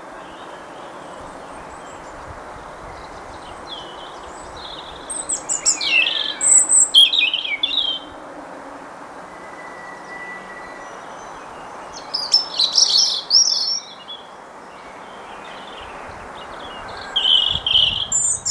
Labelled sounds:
European Robin (Erithacus rubecula)
- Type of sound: song